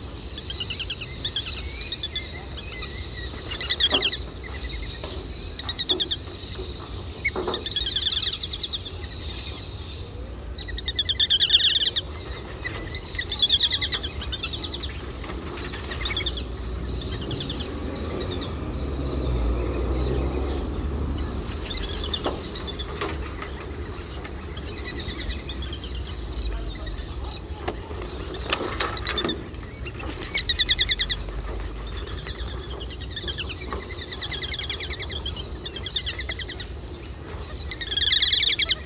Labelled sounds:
Black-bellied Whistling Duck (Dendrocygna autumnalis)
- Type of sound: call